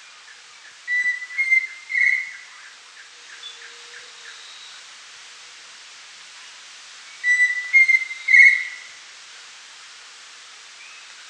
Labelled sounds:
Pheasant Cuckoo (Dromococcyx phasianellus)
- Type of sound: song